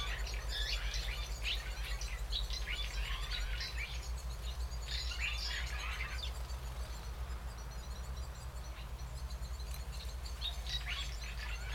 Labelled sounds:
Red-rumped Swallow (Cecropis daurica)